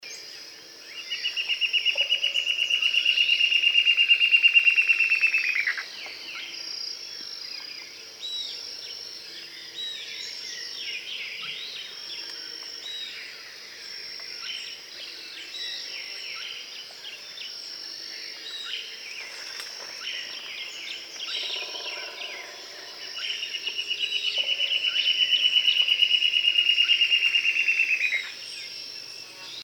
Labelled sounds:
White-browed Antbird (Myrmoborus leucophrys)
- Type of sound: song
- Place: Serra dos Carajás. Águas Claras, Brazil
- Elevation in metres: 550
- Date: 2005-10-24 06:06
- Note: edge of terra firme forest